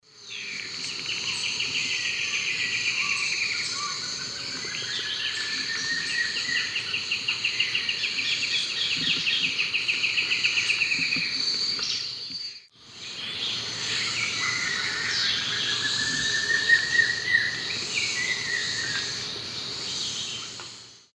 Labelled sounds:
Greyish Mourner (Rhytipterna simplex)
- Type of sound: song
- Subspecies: frederici
- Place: Napo: ‘Yachana Lodge’, 17 km SE of Loreto, left bank of Río Napo, Ecuador
- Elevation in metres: 300
- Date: 1996-09-11 09:20